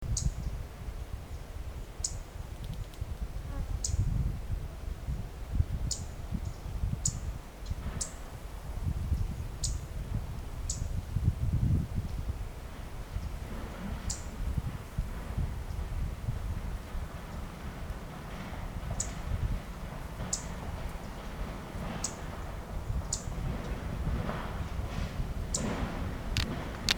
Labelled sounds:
Black-throated Green Warbler (Setophaga virens)
- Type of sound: call
- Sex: male
- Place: Parque Aurora, Zambrano, Francisco Morazan, Honduras
- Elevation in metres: 1400
- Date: 2016-11-29 10:00